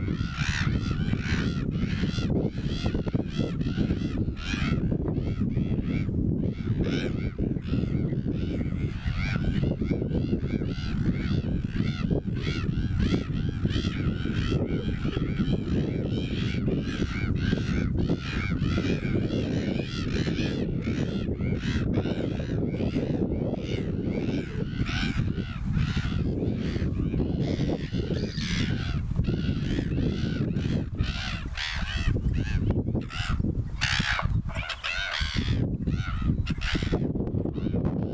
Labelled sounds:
Grey-headed Gull (Chroicocephalus cirrocephalus)
- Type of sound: call